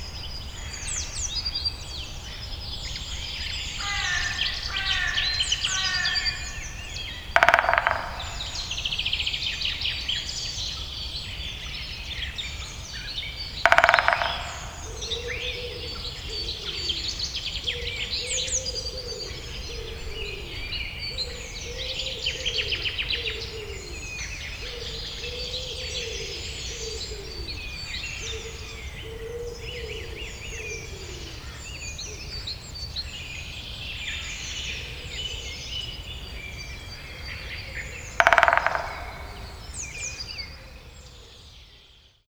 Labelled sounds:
Great Spotted Woodpecker (Dendrocopos major)
- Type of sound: drumming